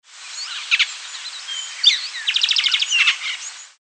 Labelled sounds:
Austral Blackbird (Curaeus curaeus)
- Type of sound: song
- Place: Villa Pehuenia-Lago Alumine, Neuquen, Argentina
- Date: 2005-01-19